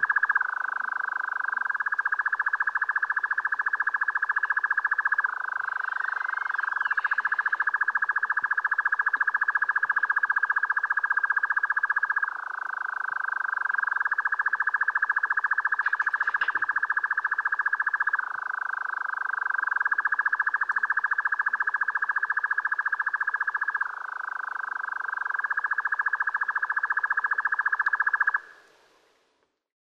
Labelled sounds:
Square-tailed Nightjar (Caprimulgus fossii)
- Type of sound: song